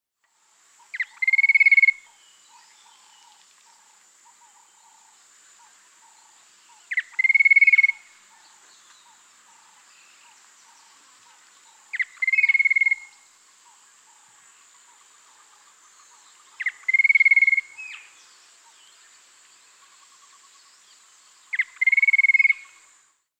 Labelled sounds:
Brubru (Nilaus afer)
- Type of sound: song
- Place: Roy's Rest Camp, Namibia
- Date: 2016-11-22 10:00